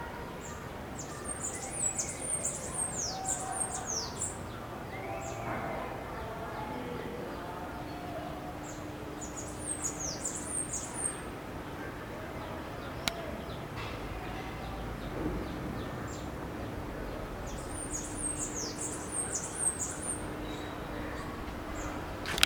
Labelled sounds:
Bananaquit (Coereba flaveola)
- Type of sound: song
- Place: Cortijo de San José, Sabaneta, Antioquia, Colombia
- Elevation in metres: 1600
- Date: 2013-10-27 11:50
- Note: Foraging near a group of Thraupis episcopus